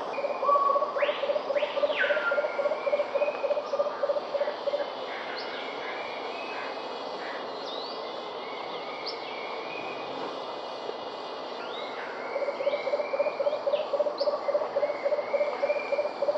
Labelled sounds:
Lemon-throated Barbet (Eubucco richardsoni)
- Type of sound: song